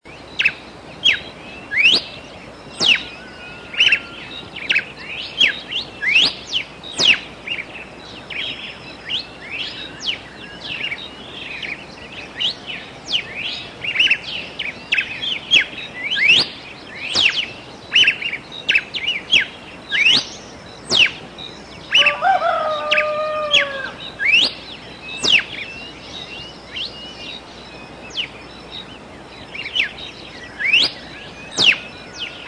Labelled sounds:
Red-cowled Cardinal (Paroaria dominicana)
- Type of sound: song
- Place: Porteiras, Altinho, Pernambuco, Brazil
- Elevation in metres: 340
- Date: 2005-12-26 04:50